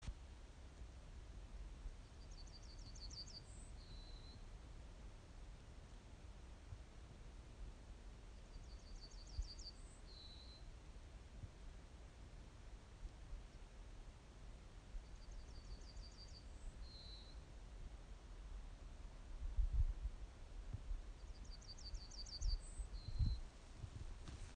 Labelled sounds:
Yellowhammer (Emberiza citrinella)
- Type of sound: song
- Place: Uppsala, Uppsala län, Sweden
- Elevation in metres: 40
- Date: 2020-03-22 17:00